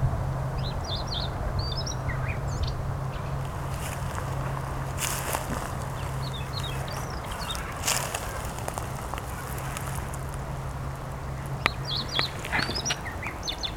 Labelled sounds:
Siberian Rubythroat (Calliope calliope)
- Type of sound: song